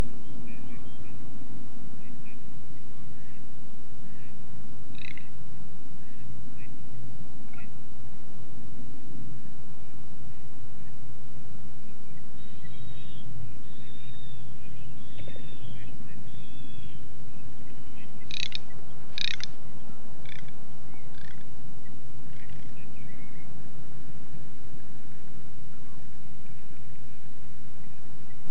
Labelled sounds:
Garganey (Spatula querquedula)
- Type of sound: nocturnal flight call
- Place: Tacumshane, Wexford, County Wexford, Ireland
- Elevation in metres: 0
- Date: 2022-03-27 05:00